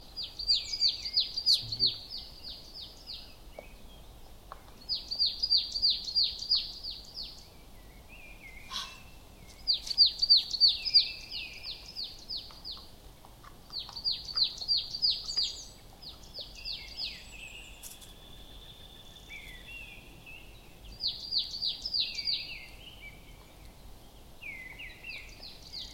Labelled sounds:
Marsh Tit (Poecile palustris)
- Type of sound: song
- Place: Quinçay, Vienne, Nouvelle-Aquitaine, France
- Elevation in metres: 130
- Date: 2017-02-19 17:00